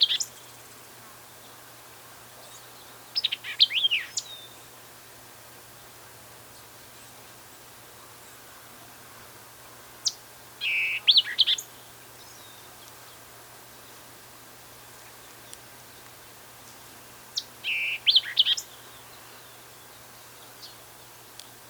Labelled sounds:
White-eyed Vireo (Vireo griseus)
- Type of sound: song